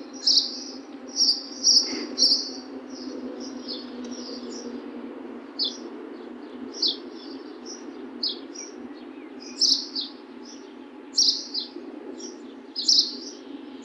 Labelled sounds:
House Sparrow (Passer domesticus)